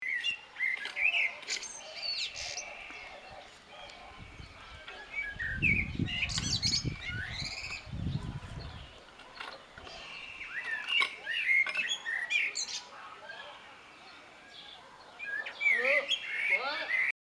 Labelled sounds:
Common Blackbird (Turdus merula)
- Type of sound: song
- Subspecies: merula
- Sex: male
- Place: Toky, Pidvolochys'kyi district, Ternopil's'ka oblast, Ukraine
- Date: 2016-05-15 19:41